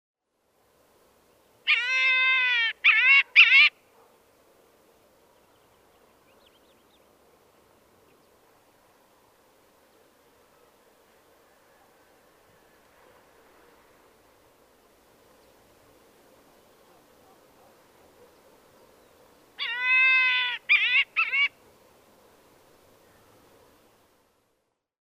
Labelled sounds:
White-tailed Hawk (Geranoaetus albicaudatus)
- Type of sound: Call
- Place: Embalse de Tominé, Cundinamarca, Colombia
- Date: 2021-11-27 11:00
- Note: Single soaring bird